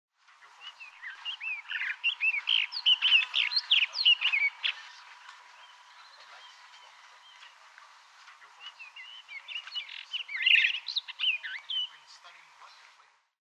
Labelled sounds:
Short-toed Rock Thrush (Monticola brevipes)
- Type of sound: song
- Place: Erongo Wilderness Lodge, Namibia
- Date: 2016-11-12 9:00